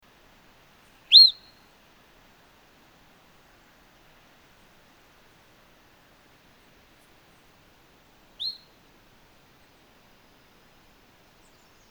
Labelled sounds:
Sierran Elaenia (Elaenia pallatangae)
- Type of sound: call
- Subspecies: intensa
- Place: Apalla-Andamarca Road, Junin, Peru
- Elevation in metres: 2700
- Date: 2011-09-30 09:00
- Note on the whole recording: natural vocalization; calls from a bird perched low in dense roadside growth